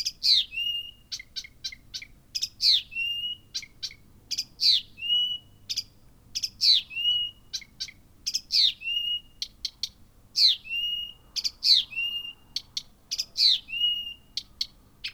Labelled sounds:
Blyth's Reed Warbler (Acrocephalus dumetorum)